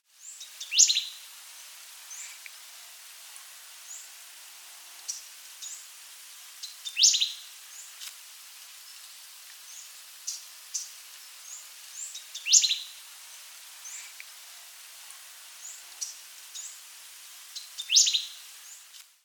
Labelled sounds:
Cabanis's Wren (Cantorchilus modestus)
- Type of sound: song
- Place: Hotel Bougainvillea, San Jose, Costa Rica
- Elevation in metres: 1200
- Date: 2019-07-26 16:30